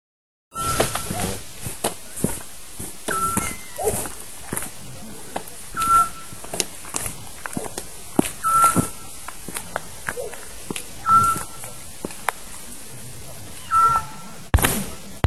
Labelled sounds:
Eurasian Scops Owl (Otus scops)
- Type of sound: song
- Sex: male
- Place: Gmina Jasło (near Jasło), jasielski, Województwo podkarpackie, Poland
- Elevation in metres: 240
- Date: 2019-05-26 21:30
- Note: A pair of birds detected on May 19 by another observer (P. Wyderka). Birds observed together with W. Guzik, P. Guzik and R. Sypień until June 3 near Jasło (Podkarpackie Province, Poland). Nesting possible, copulation, visiting a hollow. The hollows that the birds chose took the starlings. The nesting of this species in Poland has not yet been confirmed